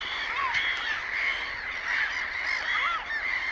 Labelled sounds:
Caspian Gull (Larus cachinnans)
- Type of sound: call
- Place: Cheboksary, gorod Cheboksary, Chuvashia, Russian Federation
- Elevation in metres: 150
- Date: 2013-04-13 07:00
- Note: Bird identified by photo